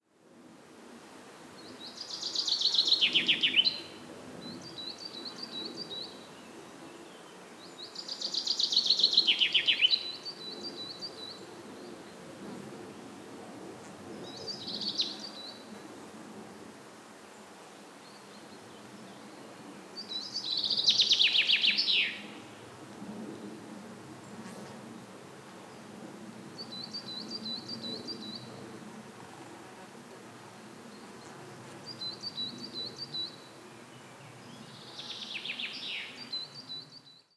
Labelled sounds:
Common Chaffinch (Fringilla coelebs)
- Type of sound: song
- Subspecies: coelebs
- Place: Saint-Julien-en-Beauchêne, Hautes-Alpes, Provence-Alpes-Côte d'Azur, France
- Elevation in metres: 1300
- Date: 2015-07-18 09:30